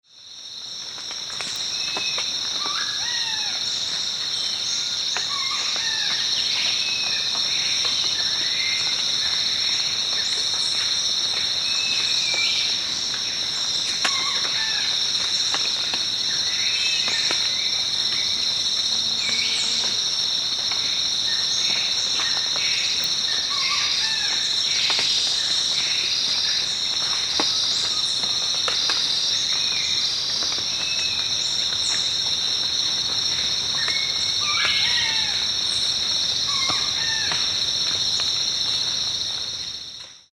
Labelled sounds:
Scaly-breasted Woodpecker (Celeus grammicus)
- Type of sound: call
- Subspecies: verreauxii
- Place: Pastaza: Churunalpi, 5 km N Canelos, Ecuador
- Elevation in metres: 600
- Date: 1996-09-14 7:00